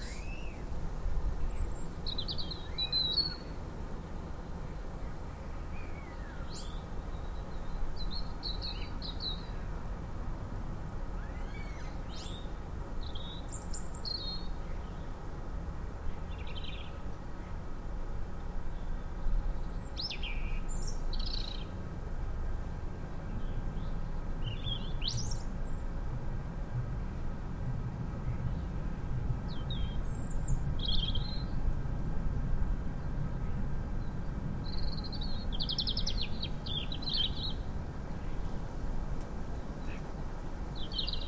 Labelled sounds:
European Robin (Erithacus rubecula)
- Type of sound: song